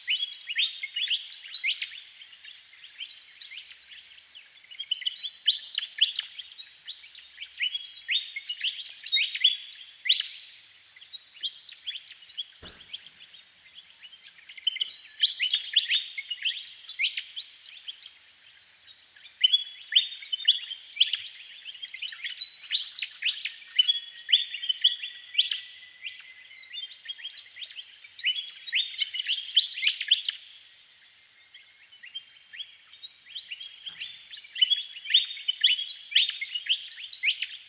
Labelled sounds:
Willie Wagtail (Rhipidura leucophrys)
- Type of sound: song